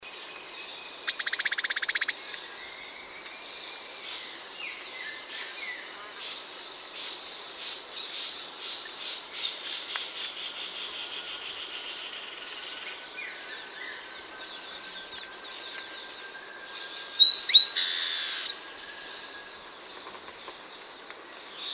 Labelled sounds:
Ochre-rumped Antbird (Drymophila ochropyga)
- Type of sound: ST2 female song
- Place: Intervales State Park. Carmo road, Brazil
- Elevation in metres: 900
- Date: 2003-02-13 06:48
- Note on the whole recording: humid forest - song with three introductory notes